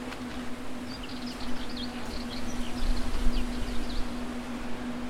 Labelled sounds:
Sardinian Warbler (Curruca melanocephala)
- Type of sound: song
- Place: Tarragonès (near Salou), Tarragona, Catalunya, Spain
- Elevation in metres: 20
- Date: 2020-06-21 11:00